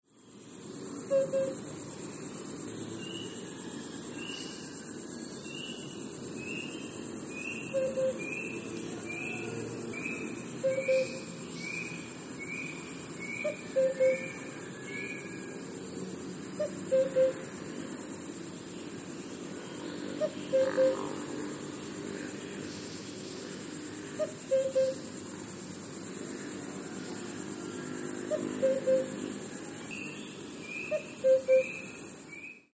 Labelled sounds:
Sunda Cuckoo (Cuculus lepidus)
- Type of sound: song
- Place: - 9:00 AM Indonesia Bali Botanical Gardens, Candikuning, Bali
- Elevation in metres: 1300
- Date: 2009-08-04 8:00